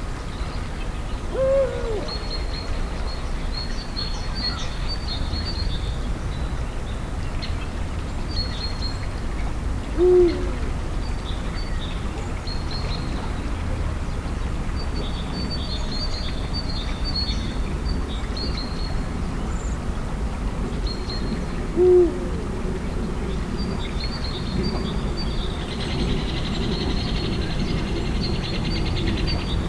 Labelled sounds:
Eurasian Eagle-Owl (Bubo bubo)
- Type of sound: song